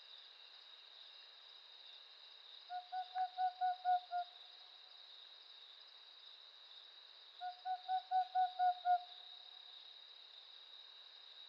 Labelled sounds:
Whiskered Screech Owl (Megascops trichopsis)
- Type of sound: song